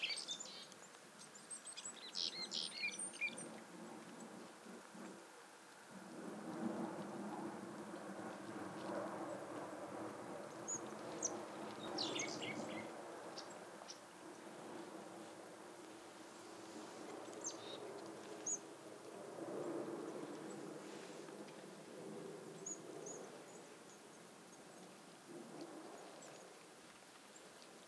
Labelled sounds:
Willow Tit (Poecile montanus)
- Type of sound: song
- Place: Kushiro, Kushiro District, Hokkaido, Japan
- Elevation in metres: 90
- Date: 2023-12-14 11:00